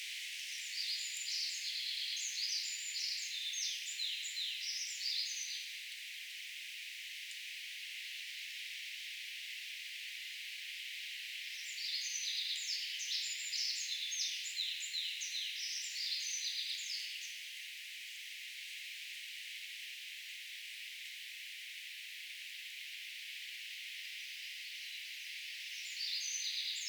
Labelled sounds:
Olive-backed Pipit (Anthus hodgsoni)
- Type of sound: song
- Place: Baikal Ringing Station, Tankhoy, Irkutsk, Russian Federation
- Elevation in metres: 440
- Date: 2018-06-07 05:47